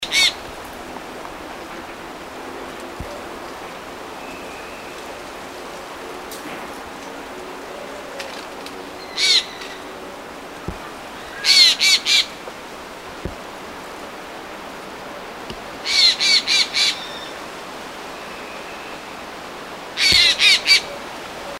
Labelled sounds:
Bushy-crested Jay (Cyanocorax melanocyaneus)
- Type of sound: call
- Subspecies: melanocyaneus
- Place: Parque Ecologico Jacarandes de Cayala, Guatemala
- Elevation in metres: 1400
- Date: 2013-03-03 16:00